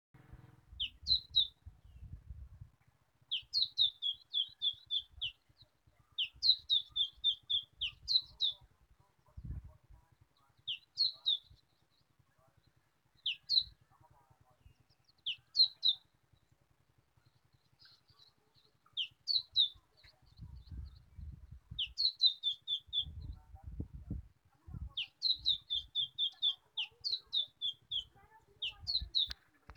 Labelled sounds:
Scarlet-chested Sunbird (Chalcomitra senegalensis)
- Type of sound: call, song
- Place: kwakilusu, oloitoktok, Kenya
- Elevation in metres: 1400
- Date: 2017-11-19 07:49